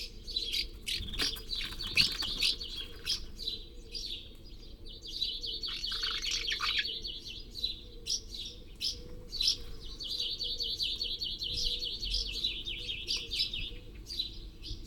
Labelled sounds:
Common House Martin (Delichon urbicum)
- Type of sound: call, flight call
- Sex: female, male
- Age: juvenile
- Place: Ryedale District (near Helperthorpe), North Yorkshire, England, United Kingdom
- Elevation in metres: 80
- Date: 2007-07-29 20:20